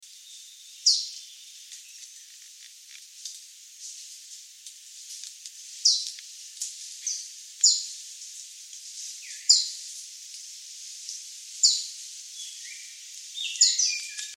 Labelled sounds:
Madagascar Pygmy Kingfisher (Corythornis madagascariensis)
- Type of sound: call
- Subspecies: madagascariensis
- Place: Toamasina Province; Andasibe-Mantadia National Park, Mantadia, Madagascar
- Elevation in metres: 970
- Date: 2010-11-16 9:57